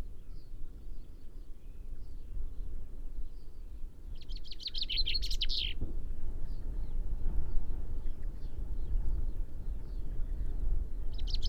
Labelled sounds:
Common Chaffinch (Fringilla coelebs)
- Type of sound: song